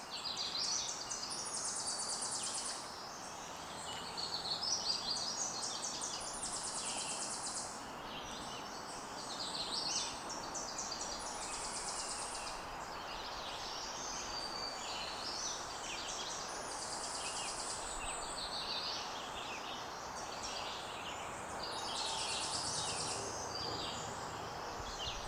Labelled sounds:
Tennessee Warbler (Leiothlypis peregrina)
- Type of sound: song